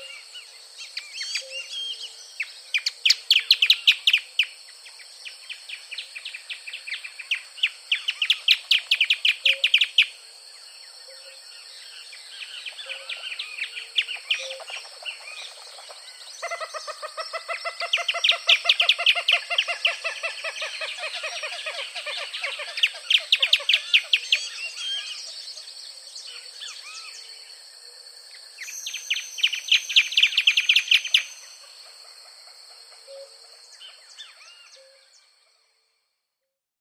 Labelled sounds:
Band-tailed Hornero (Furnarius figulus)